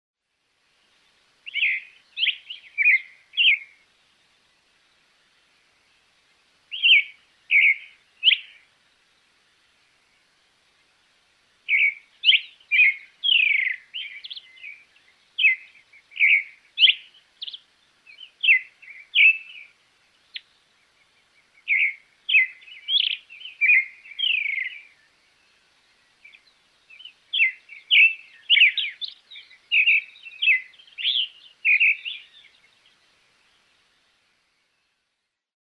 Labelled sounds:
Creamy-bellied Thrush (Turdus amaurochalinus)
- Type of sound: song
- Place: Reserva Otamendi, Campana, Buenos Aires, Argentina
- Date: 2001-11-20